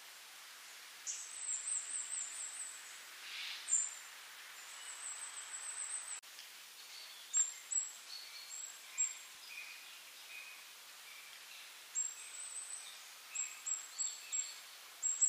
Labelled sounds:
Common Firecrest (Regulus ignicapilla)